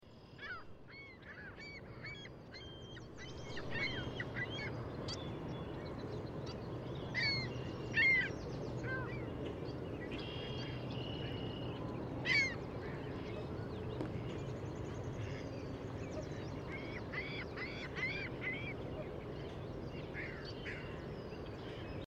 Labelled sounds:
Ring-billed Gull (Larus delawarensis)
- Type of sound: call
- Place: Pelee (near Leamington), Essex County, Ontario, Canada
- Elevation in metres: 170
- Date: 2019-05-19 13:00